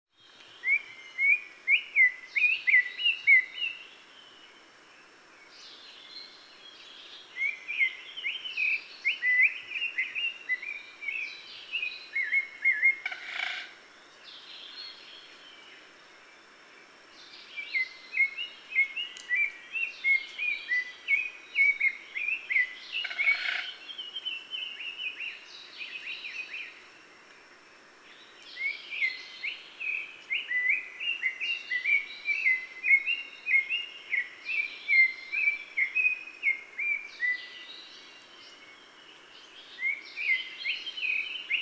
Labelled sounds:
African Thrush (Turdus pelios)
- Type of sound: song
- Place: Kabompo gorge, North-Western province, Zambia
- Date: 2019-09-17 05:45